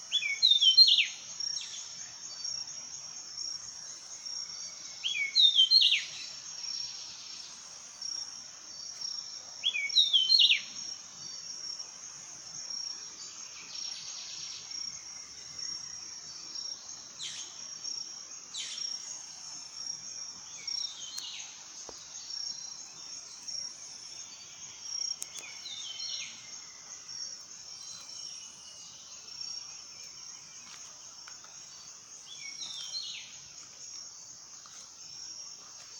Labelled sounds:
Rufous-breasted Wren (Pheugopedius rutilus)
- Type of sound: song